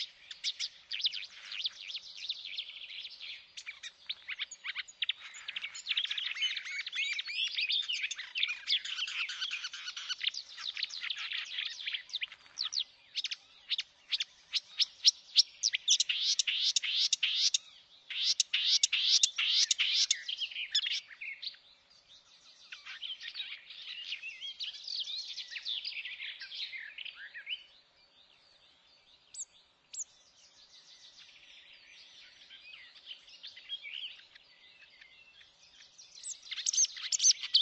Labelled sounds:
Marsh Warbler (Acrocephalus palustris)
- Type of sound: song